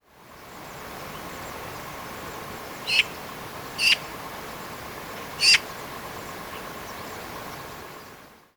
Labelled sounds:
Eurasian Magpie (Pica pica)
- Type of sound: call
- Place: Marjal dels Moros (Sagunt), Valencia, Comunidad Valenciana, Spain
- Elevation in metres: 0
- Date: 2020-06-11 07:14